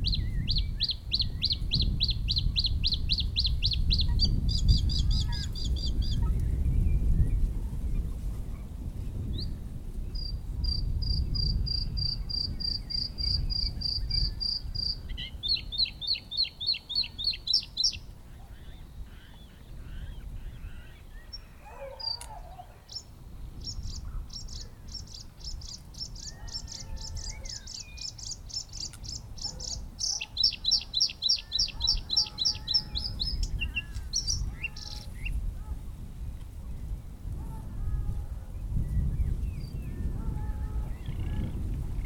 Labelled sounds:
Bluethroat (Luscinia svecica)
- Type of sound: song